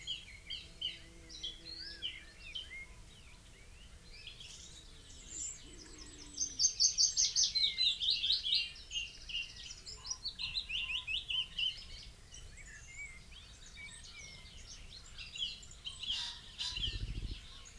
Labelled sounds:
Willow Warbler (Phylloscopus trochilus)